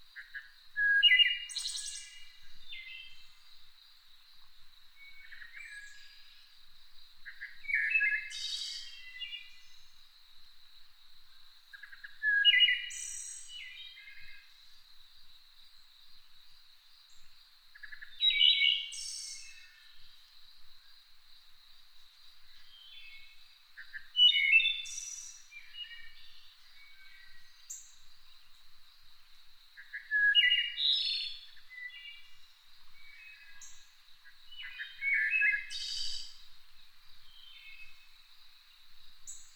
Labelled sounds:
Wood Thrush (Hylocichla mustelina)
- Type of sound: song